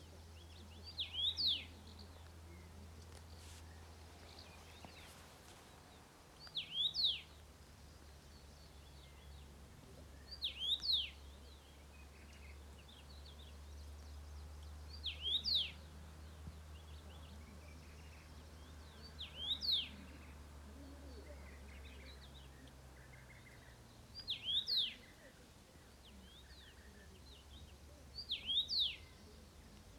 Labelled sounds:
Common Rosefinch (Carpodacus erythrinus)
- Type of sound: song
- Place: Balang Shan, Wolong, Sichuan, China
- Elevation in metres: 3600
- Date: 2022-06-16 8:08